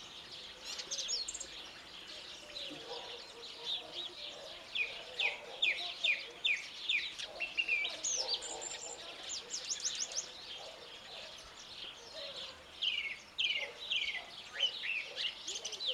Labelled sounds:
Song Thrush (Turdus philomelos)
- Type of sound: song